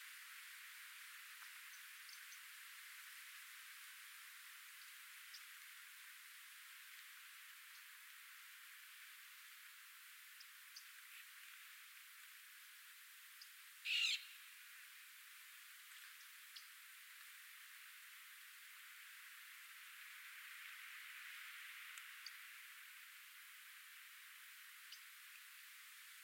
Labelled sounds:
Black-cheeked Lovebird (Agapornis nigrigenis)